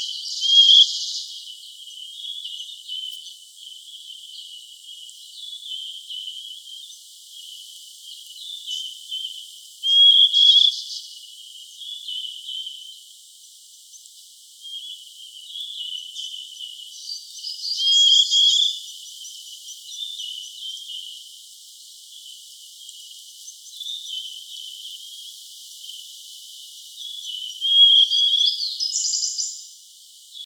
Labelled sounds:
Grey Tit-Flycatcher (Myioparus plumbeus)
- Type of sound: song